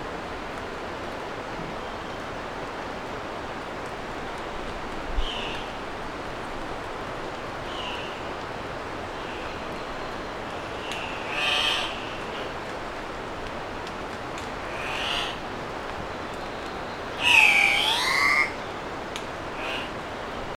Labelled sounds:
Andean Cock-of-the-rock (Rupicola peruvianus)
- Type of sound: lekking